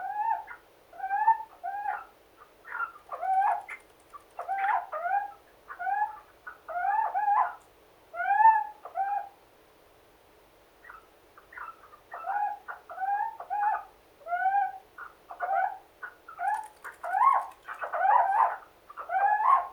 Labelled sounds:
Little Owl (Athene noctua)
- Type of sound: song